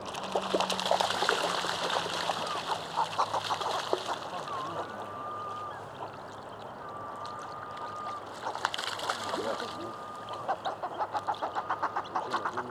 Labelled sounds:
Northern Fulmar (Fulmarus glacialis)
- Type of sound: call, song
- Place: Grundarfjörður, Iceland
- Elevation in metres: 0
- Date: 2018-07-17 22:00